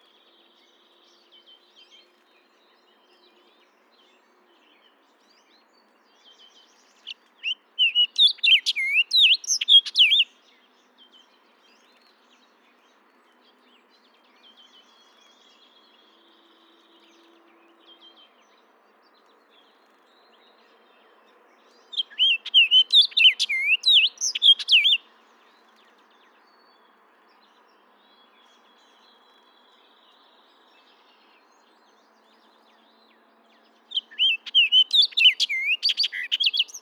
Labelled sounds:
Orchard Oriole (Icterus spurius)
- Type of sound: song